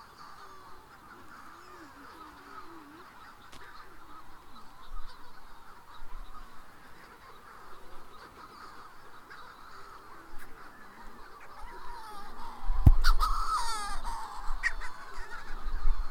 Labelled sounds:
Manx Shearwater (Puffinus puffinus)